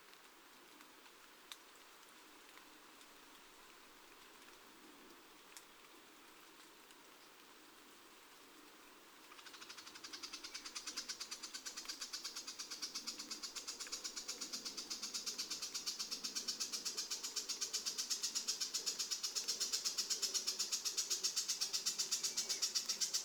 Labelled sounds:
Rufous Scrubbird (Atrichornis rufescens)
- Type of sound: song